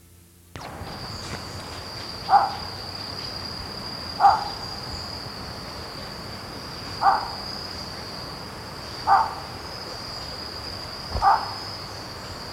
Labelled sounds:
Golden Fruit Dove (Ptilinopus luteovirens)
- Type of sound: call
- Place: near Colo-I-Suva, Viti Levu, Fiji
- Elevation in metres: 100